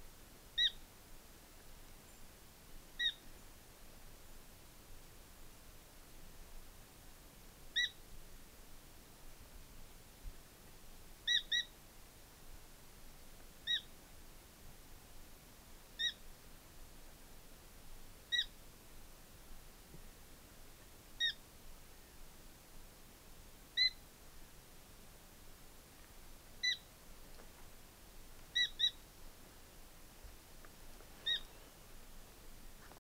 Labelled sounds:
Mouse-colored Tapaculo (Scytalopus speluncae)
- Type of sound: call